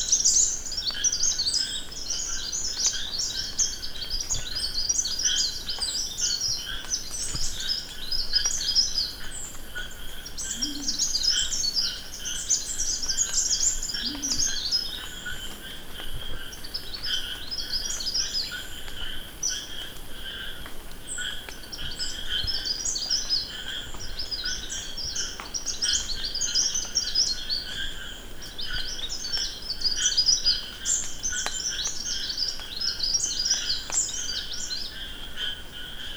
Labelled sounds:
Island Leaf Warbler (Phylloscopus poliocephalus)
- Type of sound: song